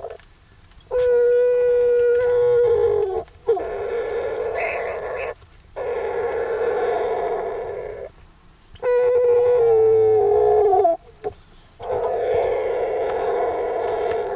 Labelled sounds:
Magenta Petrel (Pterodroma magentae)
- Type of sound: duet
- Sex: female, male
- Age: adult
- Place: Sweetwater Conservation Covenant, Chatham Island, New Zealand
- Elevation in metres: 240
- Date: 2020-10-01 01:30
- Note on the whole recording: Recorded with a small lavalier mic inside a nest chamber during the brief pre-exodus courtship period - same pair as XC654418. The gruff moaning calls are the female but this male has a fairly weird moaning call & doesn't really sound like any other bird I know of. This time the female is making the squeaky-wheel call. The flapping at the beginning might be the birds mating